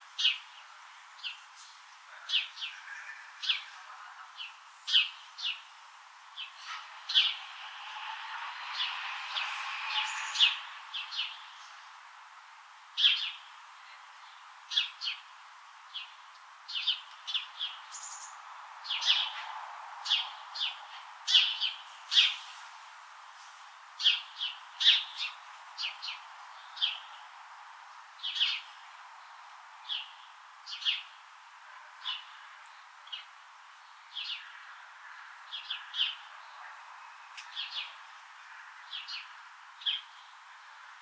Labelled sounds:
House Sparrow (Passer domesticus)
- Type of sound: call
- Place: Augsburg, Vogelmauer 13, Germany
- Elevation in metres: 480
- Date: 2015-03-20 12:30
- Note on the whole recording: In my backhouse - neighberhoods garden -- Passer domesticus = 'scolding'